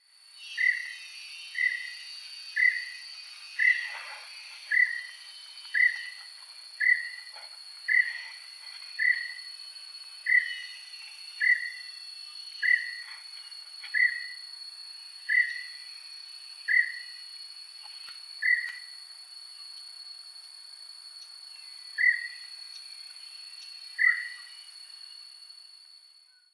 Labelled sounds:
Blue-eared Barbet (Psilopogon duvaucelii)
- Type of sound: call
- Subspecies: cyanotis
- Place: Ban Sisangvone (near Tao guesthouse), Vientiane, Laos
- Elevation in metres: 480
- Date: 2023-04-16 16:30